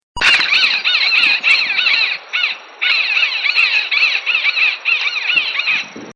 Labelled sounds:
Black-lored Babbler (Turdoides sharpei)
- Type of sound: call
- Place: Kyaka-Mutukula (Kakuto) Road, Tanzania
- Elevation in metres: 1159
- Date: 2010-05-28 13:09
- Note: sounds higher pitched than the call of this species in Rwanda